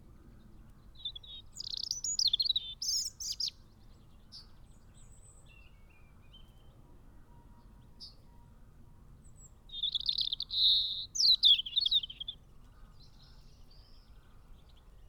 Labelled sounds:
European Robin (Erithacus rubecula)
- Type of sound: song